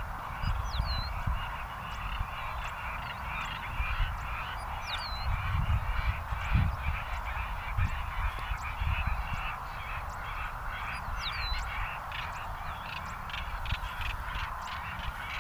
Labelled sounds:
Rufous-naped Lark (Mirafra africana)
- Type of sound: call